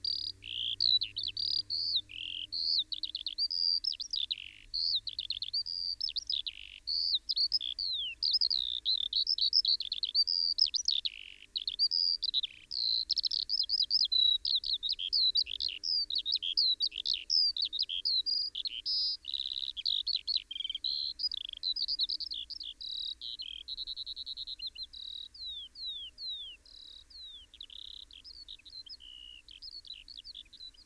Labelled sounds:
Eurasian Skylark (Alauda arvensis)
- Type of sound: song